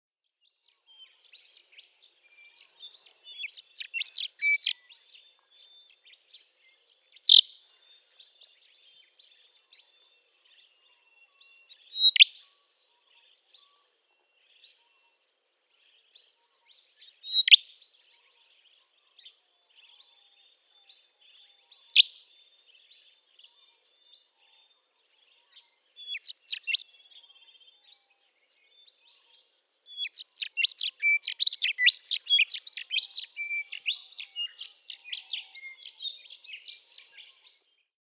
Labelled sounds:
Rufous Songlark (Cincloramphus mathewsi)
- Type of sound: song
- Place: Mount Wood Homestead area, Sturt NP, New South Wales, Australia
- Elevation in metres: 130
- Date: 2020-08-28 07:30